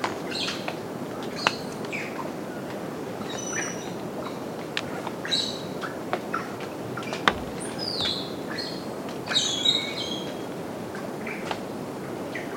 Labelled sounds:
Red-bellied Grackle (Hypopyrrhus pyrohypogaster)